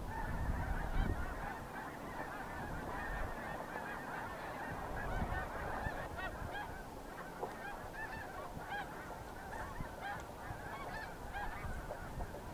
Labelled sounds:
Snow Goose (Anser caerulescens)
- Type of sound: flight call